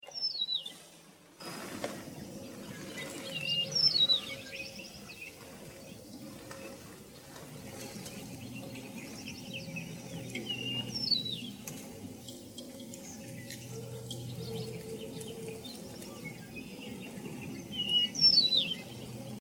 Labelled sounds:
Eastern Meadowlark (Sturnella magna)
- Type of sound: song
- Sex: male
- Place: Riverton Township (near Glyndon), Clay County, Minnesota, United States
- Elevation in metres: 300
- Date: 2021-05-16 10:30